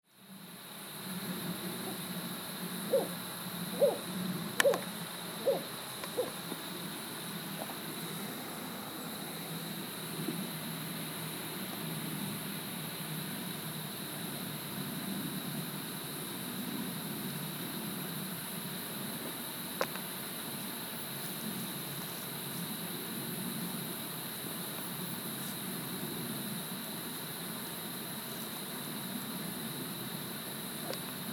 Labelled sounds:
Mottled Owl (Strix virgata)
- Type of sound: song
- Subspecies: virgata
- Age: adult
- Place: Cerro Tomagato, Zaruma, El Oro, Ecuador
- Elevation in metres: 2500
- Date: 2019-08-10 20:30